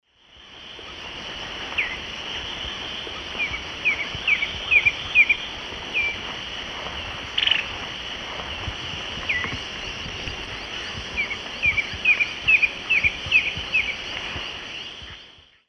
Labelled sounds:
Stripe-chested Antwren (Myrmotherula longicauda)
- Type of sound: call types
- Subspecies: soderstromi
- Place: Napo: km 35 Narupa-Loreto road 1000 call, song, Ecuador
- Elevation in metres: 2